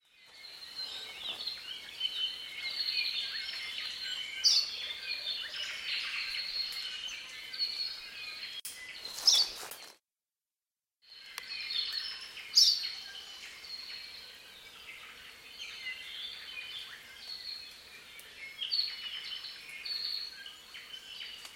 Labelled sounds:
Hawaii Creeper (Loxops mana)
- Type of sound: call, song
- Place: Pu'u Kipu, Kulani, Hawaii County, Hawaii, United States
- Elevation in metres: 1800
- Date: 2013-02-25 09:44
- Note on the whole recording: Hawai'i Creepers - singing and various calls. Two initally, and another countersinging male arrives at the very end. Recorded during the 2013 Kulani Bird Survey, Pu'u Kipu, Station 6-2. Heavily edited to remove footsteps, drips, wind and helicopters. (originally about 14 minutes) Sony PCM-M10, internal microphones, converted from 96/16 WAV using Audacity, high pass filtered with settings 1kHz, 6dB